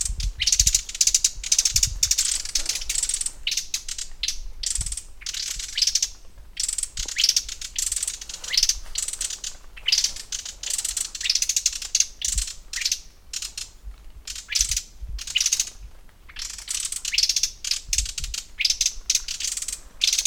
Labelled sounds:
Grey-breasted Wood Wren (Henicorhina leucophrys)